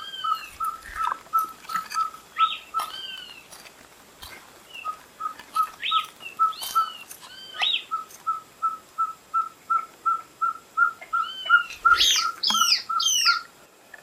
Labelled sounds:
Lesser Elaenia (Elaenia chiriquensis)
- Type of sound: song